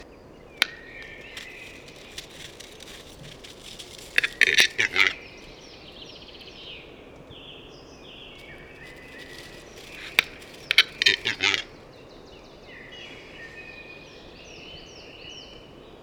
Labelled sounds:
Western Capercaillie (Tetrao urogallus)
- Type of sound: song
- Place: Grande-Rivière Château, Jura, Bourgogne-Franche-Comté, France
- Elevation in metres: 1100
- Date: 2021-04-14 06:30